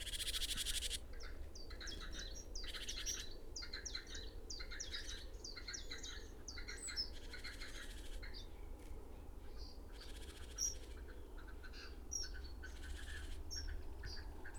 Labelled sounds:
Red-legged Partridge (Alectoris rufa)
- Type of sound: call
- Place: Ryedale District, (near West Lutton), North Yorkshire, England, United Kingdom
- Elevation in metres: 100
- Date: 2019-04-03 08:16